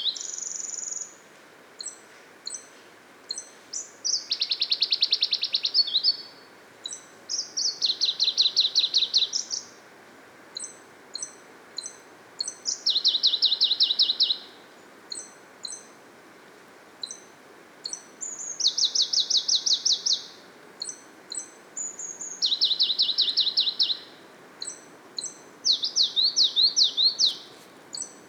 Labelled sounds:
Pallas's Leaf Warbler (Phylloscopus proregulus)
- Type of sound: song